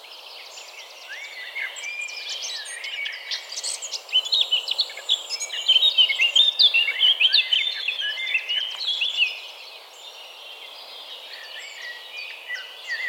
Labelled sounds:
Eurasian Blackcap (Sylvia atricapilla)
- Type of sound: song